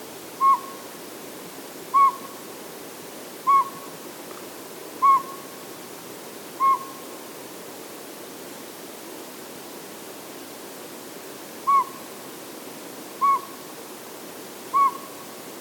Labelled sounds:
Northern Pygmy Owl (Glaucidium californicum)
- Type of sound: call
- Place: Buckhorn Day Use Area, San Gabriel Mountains, Los Angeles County, California, United States
- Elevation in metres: 2100
- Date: 2019-03-22 19:20
- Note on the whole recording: Recorded at a range of about 40 meters on a north-facing slope with sugar pine, white fir, Jeffrey pine, incense cedar, white alder, and canyon live oak. Equipment: Sound Devices MixPre 3 recorder, Sennheiser ME62/K6 microphone, and a Telinga 22 inch parabola hand-held. Edits: trimmed and normalized to -3 dB